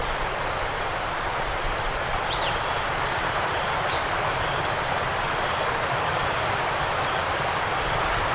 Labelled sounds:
Glittering-throated Emerald (Chionomesa fimbriata)
- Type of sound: song?
- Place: El Padmi / Zamora Chinchipe, Ecuador
- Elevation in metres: 800
- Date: 2011-06-07